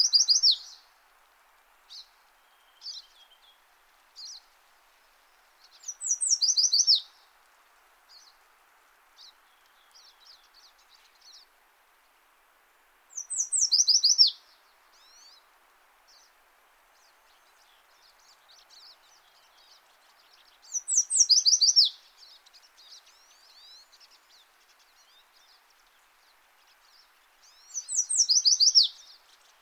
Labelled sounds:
American Yellow Warbler (Setophaga aestiva)
- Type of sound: song